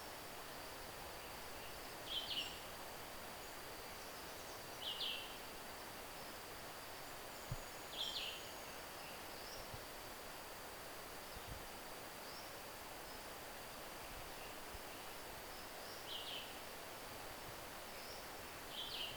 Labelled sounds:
Chivi Vireo (Vireo chivi)
- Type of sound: song